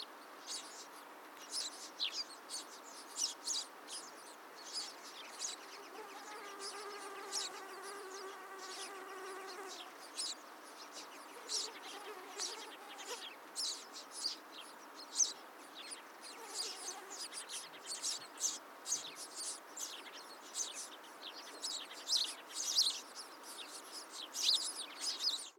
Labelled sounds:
Spanish Sparrow (Passer hispaniolensis)